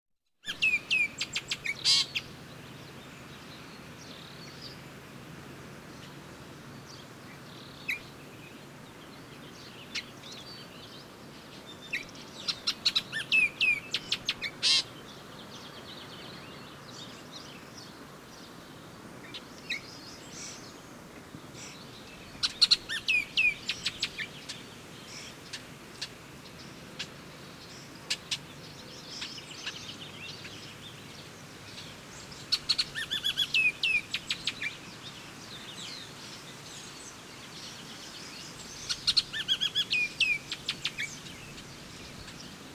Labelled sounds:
Bullock's Oriole (Icterus bullockii)
- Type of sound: song
- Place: Central Okanagan, British Columbia, Canada
- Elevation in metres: 380
- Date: 1998-05-31 13:00